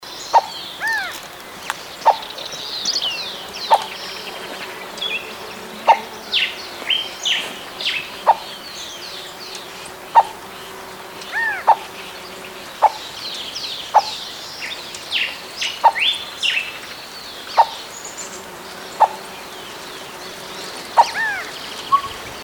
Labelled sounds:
White-throated Tapaculo (Scelorchilus albicollis)
- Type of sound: alarm call
- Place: PN La Campana, Chile
- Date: 2008-11-01
- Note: Alarm calls in response to playback